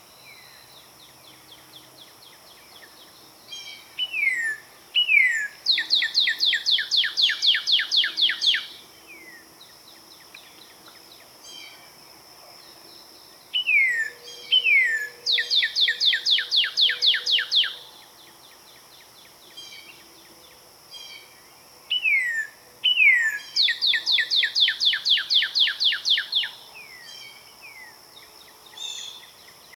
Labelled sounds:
Northern Cardinal (Cardinalis cardinalis)
- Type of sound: song